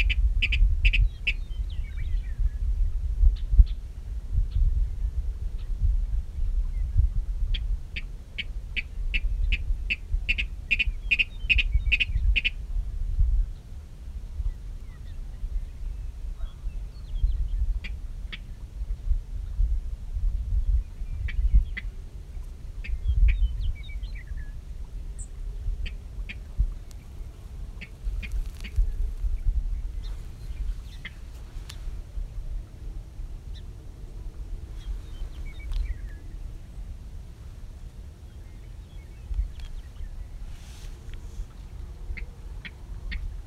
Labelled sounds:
Virginia Rail (Rallus limicola)
- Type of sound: call